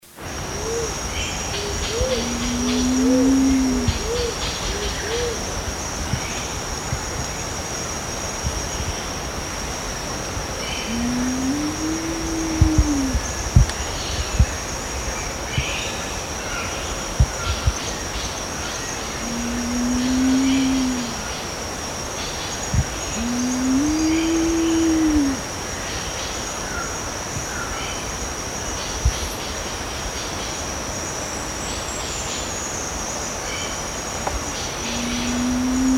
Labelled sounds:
Red-knobbed Imperial Pigeon (Ducula rubricera)
- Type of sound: song
- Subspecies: rufigula
- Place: lower Baranaigasi Ridge, Makira, Solomon Islands
- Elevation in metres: 350
- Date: 2006-12-09 06:25
- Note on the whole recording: Not seen. Tape ref. B 176-190